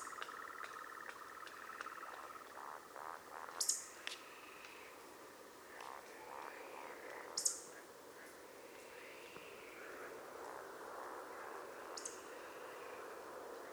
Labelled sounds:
European Nightjar (Caprimulgus europaeus)
- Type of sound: song